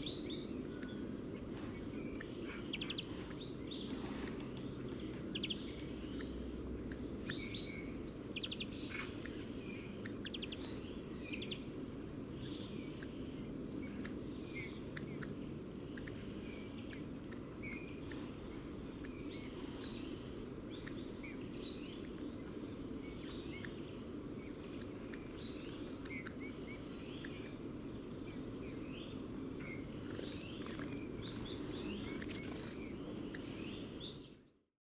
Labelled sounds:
Hawfinch (Coccothraustes coccothraustes)